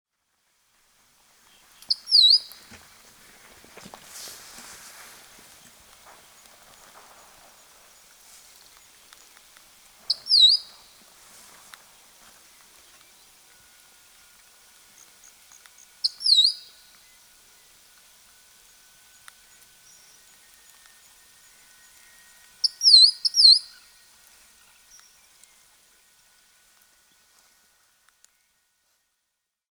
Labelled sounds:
Spot-tailed Nightjar (Hydropsalis maculicaudus)
- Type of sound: canto
- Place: Reserva da SAVE, Brazil
- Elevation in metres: 760
- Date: 2019-10-09 18:00